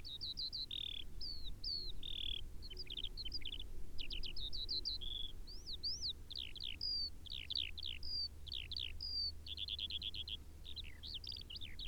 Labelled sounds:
Eurasian Skylark (Alauda arvensis)
- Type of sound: song